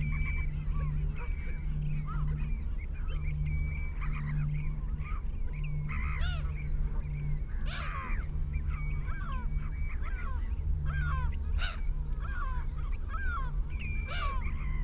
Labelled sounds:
Black-headed Gull (Chroicocephalus ridibundus)
- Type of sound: call